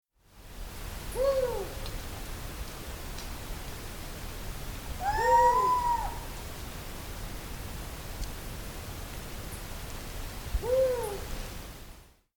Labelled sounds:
Mottled Owl (Strix virgata)
- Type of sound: call
- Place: Piraquara, Paraná, Brazil
- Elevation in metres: 897
- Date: 2012-04-30 18:30
- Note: After playback. Two individuals